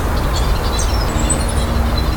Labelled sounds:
Scarlet-bellied Mountain Tanager (Anisognathus igniventris)
- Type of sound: song
- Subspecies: lunulatus
- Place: Bogotá, Bogotá, Colombia
- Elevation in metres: 2600
- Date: 2018-07-03 06:53